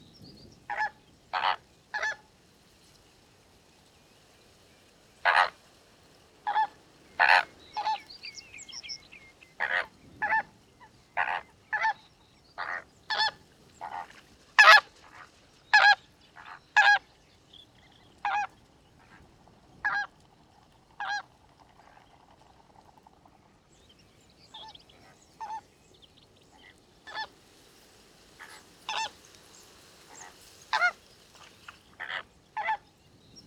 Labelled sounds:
Greater Flamingo (Phoenicopterus roseus)
- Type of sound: call, flight call
- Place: Arrondissement d'Arles (near Arles), Bouches-du-Rhone, Provence-Alpes-Côte d'Azur, France
- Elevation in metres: 0
- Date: 2023-04-10 08:30